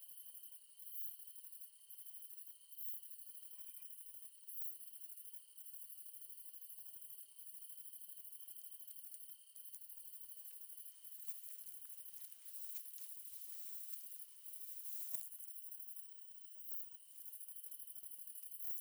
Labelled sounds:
Alpine Saddle-backed Bush-cricket (Ephippiger terrestris)
- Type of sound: calling song
- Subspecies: bormansi
- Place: Arrondissement de Nice (near La Brigue), Alpes-Maritimes, Provence-Alpes-Côte d'Azur, France
- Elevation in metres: 1500
- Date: 2023-08-21 23:00